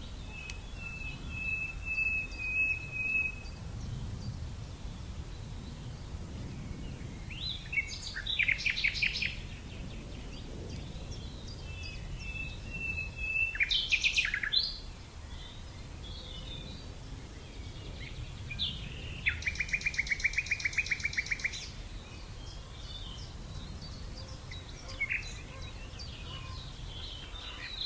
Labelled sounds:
Common Nightingale (Luscinia megarhynchos)
- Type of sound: song